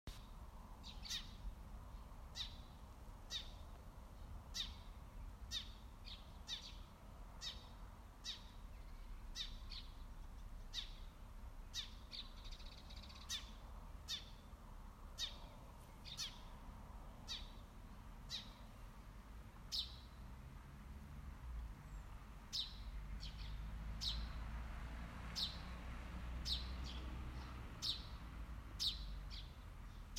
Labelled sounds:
Eurasian Tree Sparrow (Passer montanus)
- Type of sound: call
- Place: Uppsala, Uppsala län, Sweden
- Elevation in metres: 20
- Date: 2020-03-10 06:45